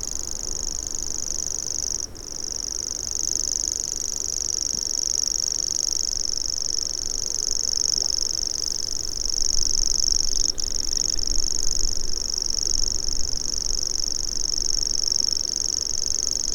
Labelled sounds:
Common Grasshopper Warbler (Locustella naevia)
- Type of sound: song